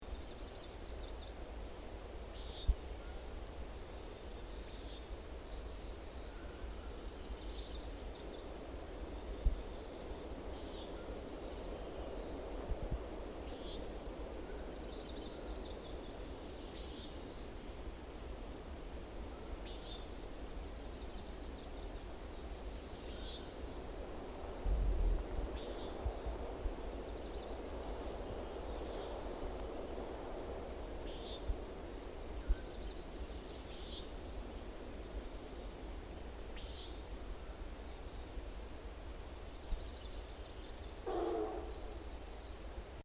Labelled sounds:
Common Nighthawk (Chordeiles minor)
- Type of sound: call
- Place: Horse Mountain, Titlow Hill Road, Six Rivers National Forest, Humboldt County, California, United States
- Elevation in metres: 1486
- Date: 2012-06-20
- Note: Unsolicited vocalizations from bird flying over montane coniferous forest at dawn. It was seen briefly. Series of peeent calls followed by booming dive sound